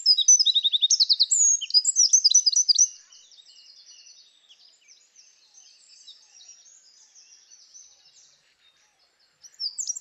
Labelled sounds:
Eurasian Wren (Troglodytes troglodytes)
- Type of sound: song